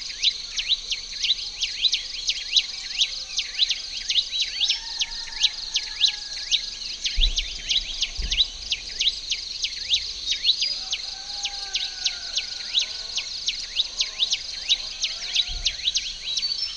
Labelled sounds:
Common Tailorbird (Orthotomus sutorius)
- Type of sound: song